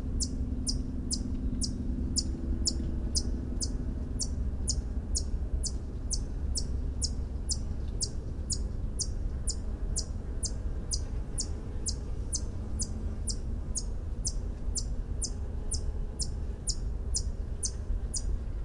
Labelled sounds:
White-eared Hummingbird (Basilinna leucotis)
- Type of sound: song